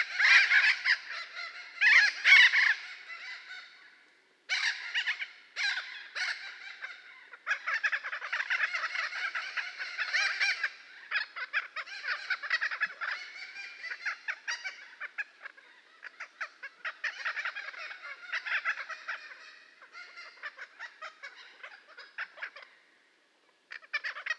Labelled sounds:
Thick-billed Parrot (Rhynchopsitta pachyrhyncha)
- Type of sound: call